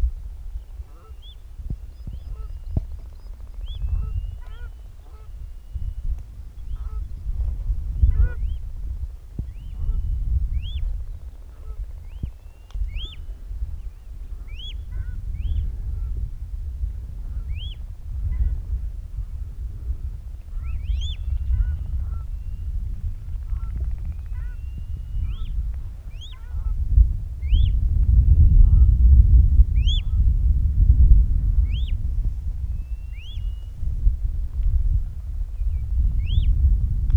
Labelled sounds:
South African Shelduck (Tadorna cana)
- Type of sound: flight call